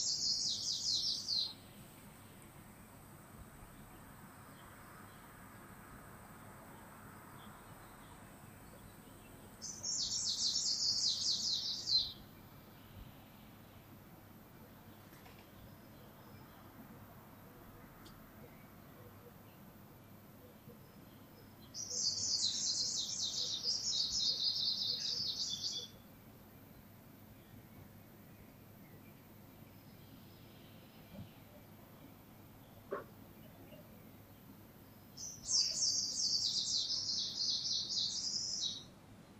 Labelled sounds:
Greenish Warbler (Phylloscopus trochiloides)
- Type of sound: song